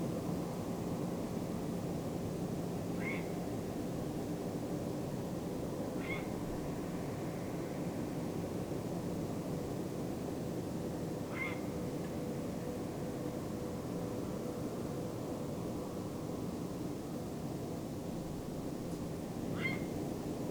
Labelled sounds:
Grey Heron (Ardea cinerea)
- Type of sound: nocturnal flight call
- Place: Moeskroen, Henegouwen, Waals Gewest, Belgium
- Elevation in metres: 30
- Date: 2020-04-16 00:22